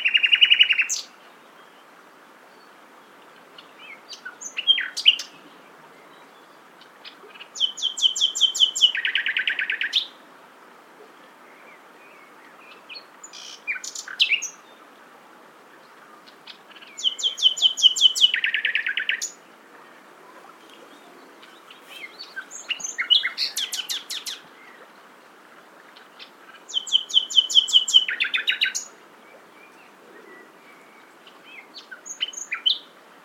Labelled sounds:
Common Nightingale (Luscinia megarhynchos)
- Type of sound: song